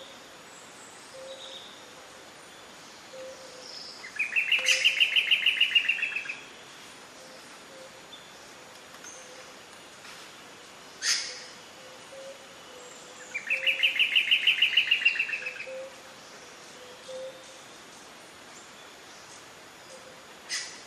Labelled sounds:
Dusky Antbird (Cercomacroides tyrannina)
- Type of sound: song